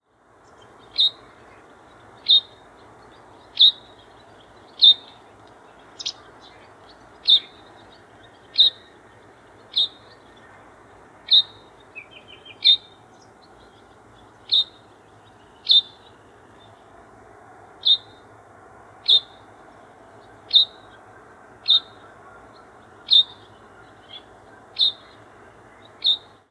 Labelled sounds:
White Wagtail (Motacilla alba)
- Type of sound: alarm call
- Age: adult
- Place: Gemeinde Frauenkirchen (near Frauenkirchen), Neusiedl am See, Burgenland, Austria
- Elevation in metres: 120
- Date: 2021-07-24 06:00
- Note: Adult, alarmed by my presence, perched on top of a reed. Fledged juveniles below in the reeds. The bird gave this odd (?) call with the bill full of insects. I first suspected another species, but visual observation confirmed clearly that the sound came from the adult White Wagtail. Returned to the site half an hour after initial observation to confirm and record, when the feeding bird still gave the same call